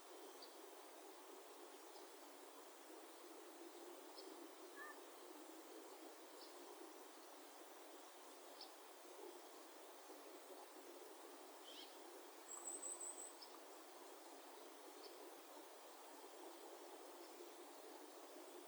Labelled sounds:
Goldcrest (Regulus regulus)